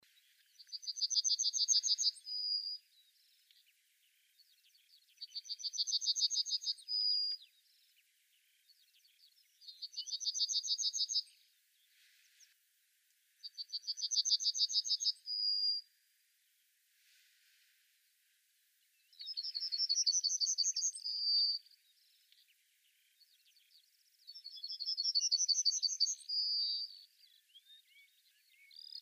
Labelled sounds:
Yellowhammer (Emberiza citrinella)
- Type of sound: song
- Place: Stannington, Northumberland, United Kingdom
- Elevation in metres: 80
- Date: 2012-05-20 19:30